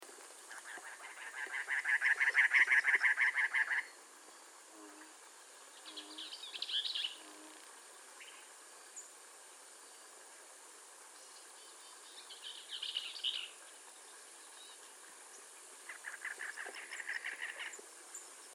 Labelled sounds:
Cactus Wren (Campylorhynchus brunneicapillus)
- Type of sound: song
- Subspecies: couesi
- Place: San Bernardino National Wildlife Refuge, Cochise County, Arizona, United States
- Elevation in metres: 1100
- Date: 2020-07-22 11:43